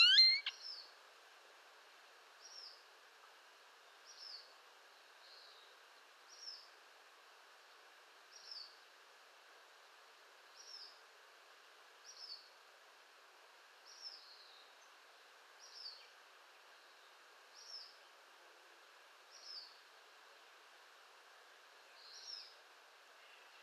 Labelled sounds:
Eared Quetzal (Euptilotis neoxenus)